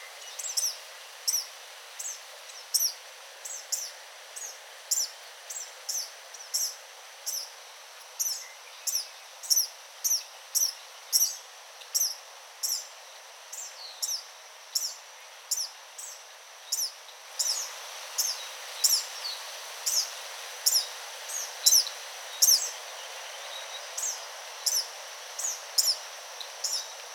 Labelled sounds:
Eastern Kingbird (Tyrannus tyrannus)
- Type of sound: alarm call